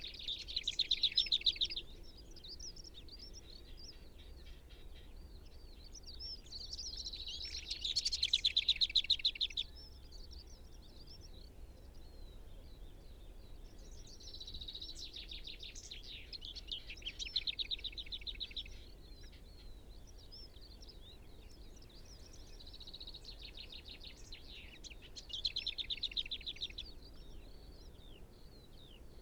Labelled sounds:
Lesser Whitethroat (Curruca curruca)
- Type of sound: song